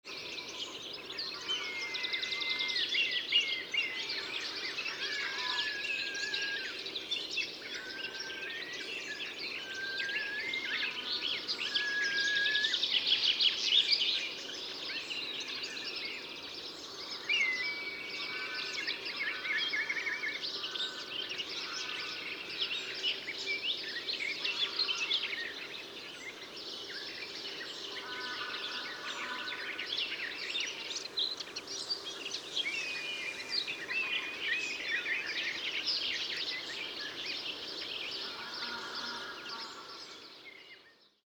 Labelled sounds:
Red Kite (Milvus milvus)
- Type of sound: call
- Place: Västra Götaland, Sweden
- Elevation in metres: 160
- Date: 2013-05-18 07:11
- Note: Call from nest